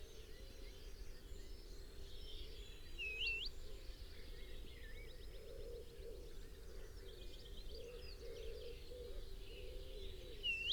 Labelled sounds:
Willow Warbler (Phylloscopus trochilus)
- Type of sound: call
- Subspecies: trochilus
- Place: Ryedale District, (near West Lutton), North Yorkshire, England, United Kingdom
- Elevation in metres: 100
- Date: 2019-06-13